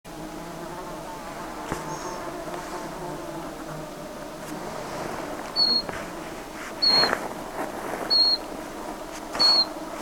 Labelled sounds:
Common Chiffchaff (Phylloscopus collybita)
- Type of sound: alarm call, begging call
- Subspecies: tristis
- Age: adult, juvenile
- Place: Khonuu, Momskiy Natsional'nyy Ulus, Respublika Sakha (Yakutiya), Russian Federation
- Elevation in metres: 190
- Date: 2018-07-10 09:30